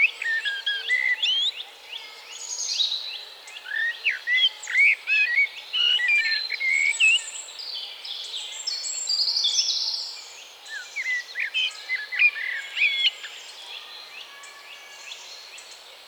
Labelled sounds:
Common Blackbird (Turdus merula)
- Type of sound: subsong